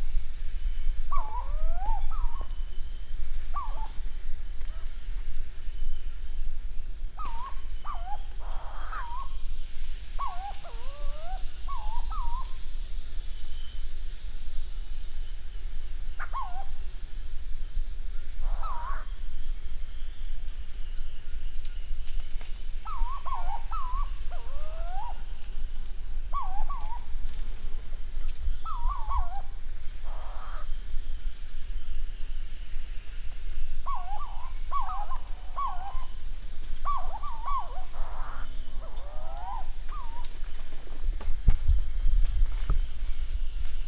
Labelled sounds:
Purple-throated Fruitcrow (Querula purpurata)
- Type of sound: song